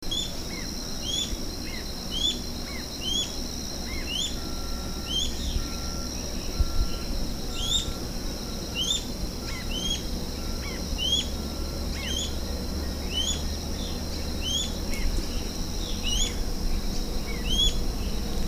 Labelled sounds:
Olivaceous Woodcreeper (Sittasomus griseicapillus)
- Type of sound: call
- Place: Salseiro, Vidal Ramos, Santa Catarina, Brazil
- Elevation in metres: 400
- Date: 2010-01-15